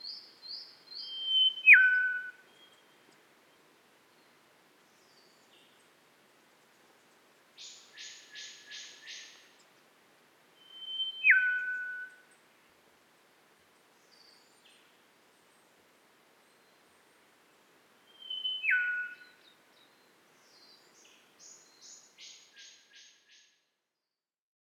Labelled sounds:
Olive Whistler (Pachycephala olivacea)
- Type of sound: song